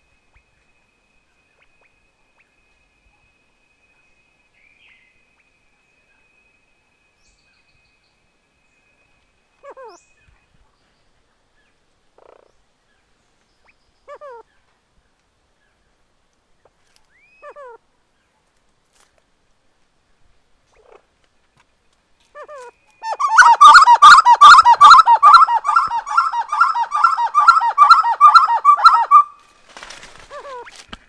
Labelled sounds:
Spot-winged Wood Quail (Odontophorus capueira)
- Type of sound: call, song
- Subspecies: plumbeicollis
- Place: Guaramiranga, Serra de Baturité, State of Ceará, Brazil
- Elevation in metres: 850
- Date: 2010-01-15